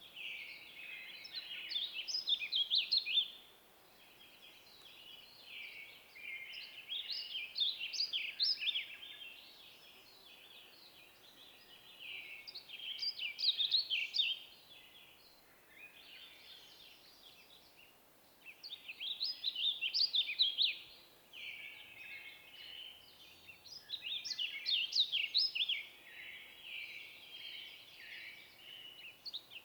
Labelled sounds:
Warbling Vireo (Vireo gilvus)
- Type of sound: song